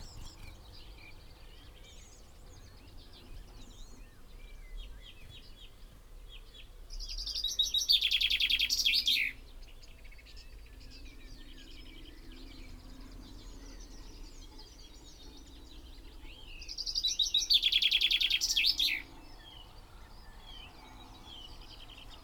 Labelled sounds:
Common Chaffinch (Fringilla coelebs)
- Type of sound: song